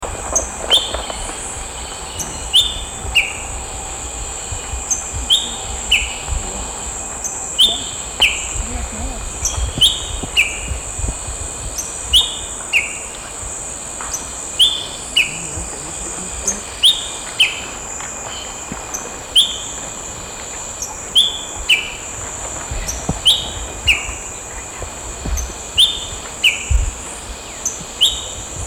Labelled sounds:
Orange-throated Tanager (Wetmorethraupis sterrhopteron)
- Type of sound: song
- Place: Penas Blancas, Amazonas, Peru
- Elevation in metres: 410
- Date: 2002-06-08 10:00